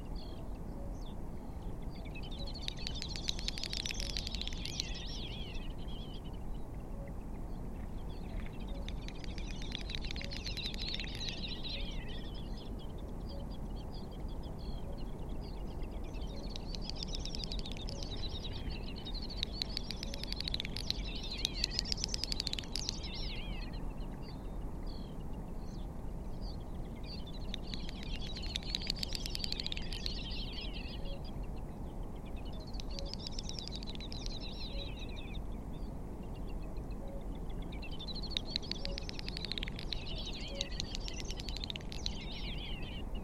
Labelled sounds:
Great Snipe (Gallinago media)